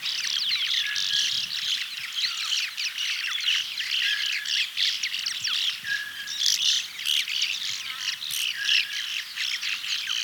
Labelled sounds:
Fairy Martin (Petrochelidon ariel)
- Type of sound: call, flight call
- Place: Mountain Creek, Lake Brewster, New South Wales, Australia
- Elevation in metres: 140
- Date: 2017-09-11 13:30
- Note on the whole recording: Colony of nesting Martins. The birds were collecting mud along the edge of a canal that flowed under a bridge that they were building their nests on